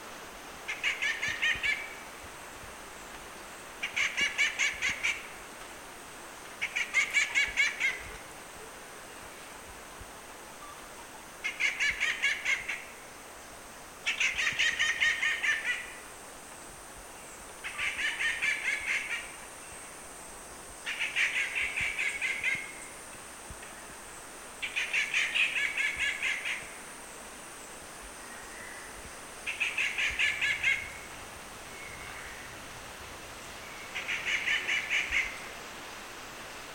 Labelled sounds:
Rufous Treepie (Dendrocitta vagabunda)
- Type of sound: call
- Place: Mae Ping National Park (Thung Kik), Li District, Lamphun, Thailand
- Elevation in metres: 550
- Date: 2014-03-08 17:30
- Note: One in treetops in level deciduous forest along Thung Kik Road